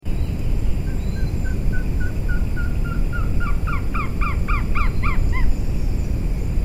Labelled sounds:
Blue-crowned Trogon (Trogon curucui)
- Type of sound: song
- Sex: male
- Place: Abobral river, Mato Grosso do Sul State, Brazil
- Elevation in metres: 90
- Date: 1992-08-15 09:00
- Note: male singing